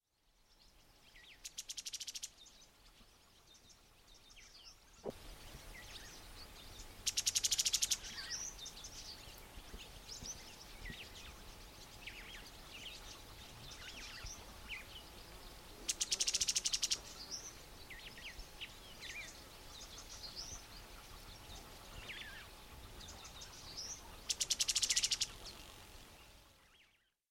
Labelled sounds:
Blue Waxbill (Uraeginthus angolensis)
- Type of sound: call
- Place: Mopani area, Kruger National Park, Limpopo, South Africa
- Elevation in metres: 340
- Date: 2017-04-03 14:30
- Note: Calling from bushes on edge of dam. Seen well